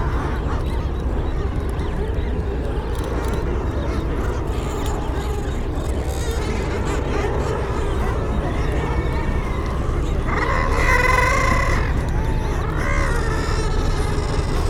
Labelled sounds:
Common Murre (Uria aalge)